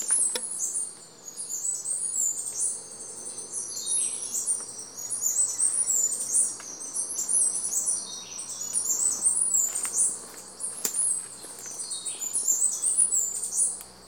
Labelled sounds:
Costa Rican Brushfinch (Arremon costaricensis)
- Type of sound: song
- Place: Wilson Botanical Garden, Las Cruces, Puntaneras, Costa Rica
- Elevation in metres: 1200
- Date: 2019-07-25 07:40
- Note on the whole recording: Same individual as in XC489998